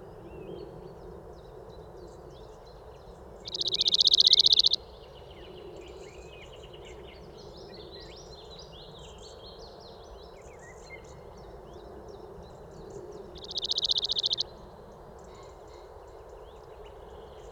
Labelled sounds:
Cirl Bunting (Emberiza cirlus)